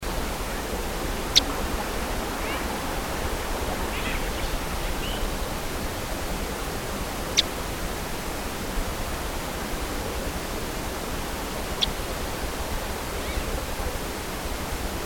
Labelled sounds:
Mourning Sierra Finch (Rhopospina fruticeti)
- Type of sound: call
- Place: La Rioja: near Tres Piedras, Serranías del Famatina, Argentina
- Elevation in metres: 3140
- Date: 2019-11-03 08:55